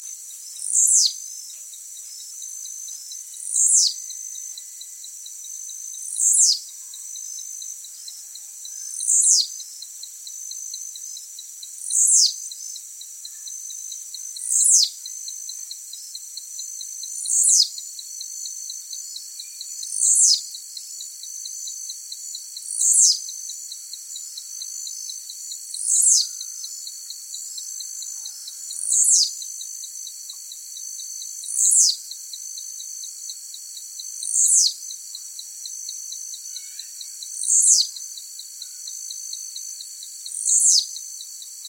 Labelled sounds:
Blue-black Grassquit (Volatinia jacarina)
- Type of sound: song
- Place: Roura, Beauséjour, French Guiana
- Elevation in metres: 110
- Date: 2018-06-09 18:00